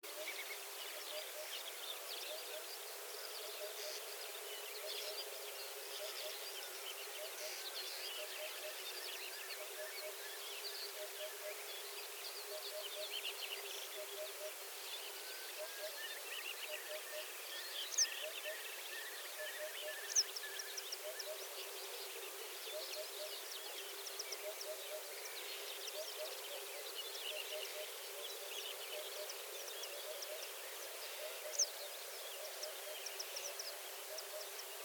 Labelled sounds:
Eurasian Hoopoe (Upupa epops)
- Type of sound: song
- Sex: male
- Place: Yrgyz District, Aktobe, Kazakhstan
- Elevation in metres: 120
- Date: 2014-05-17 04:30